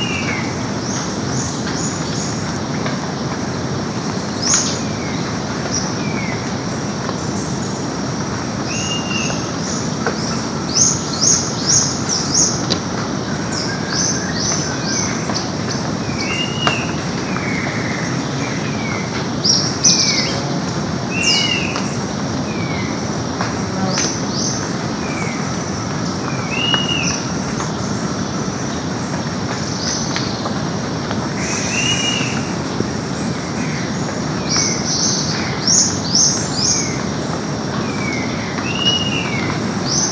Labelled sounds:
Rufous-tailed Stipplethroat (Epinecrophylla erythrura)
- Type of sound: song